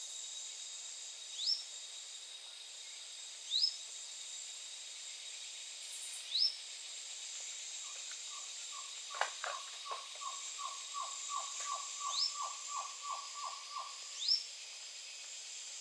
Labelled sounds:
Blue-crowned Manakin (Lepidothrix coronata)
- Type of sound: call, song
- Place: San Jose de Payamino (near San José de Payamino), Cantón de Loreto, Orellana, Ecuador
- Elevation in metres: 340
- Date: 2023-08-31 09:00
- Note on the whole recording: female-plumaged (young male?), perched ca. 4-5 m above ground